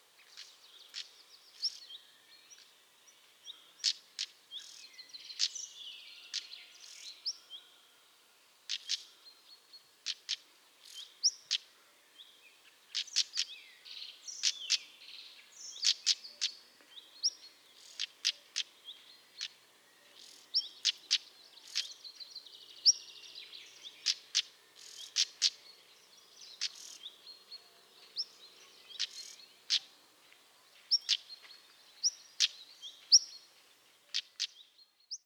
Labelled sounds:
European Stonechat (Saxicola rubicola)